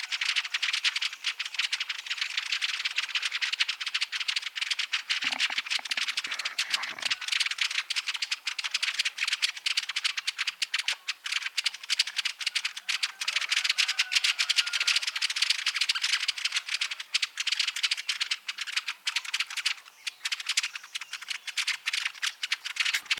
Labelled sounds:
White-browed Sparrow-Weaver (Plocepasser mahali)
- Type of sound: call